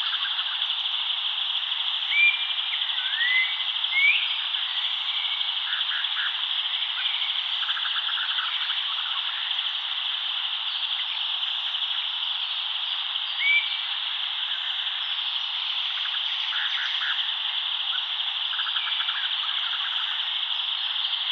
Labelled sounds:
Tanzanian Illadopsis (Illadopsis distans)